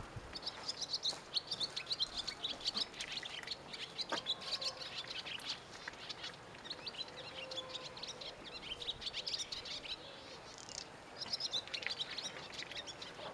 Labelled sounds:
Barn Swallow (Hirundo rustica)
- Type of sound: song